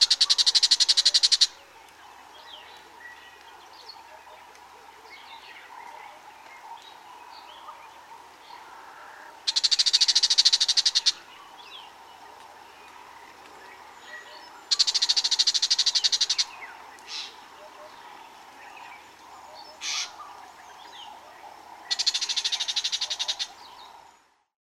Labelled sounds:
Souza's Shrike (Lanius souzae)
- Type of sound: call